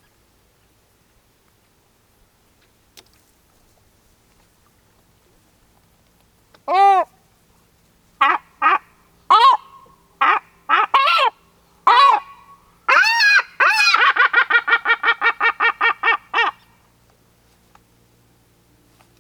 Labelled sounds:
Caspian Gull (Larus cachinnans)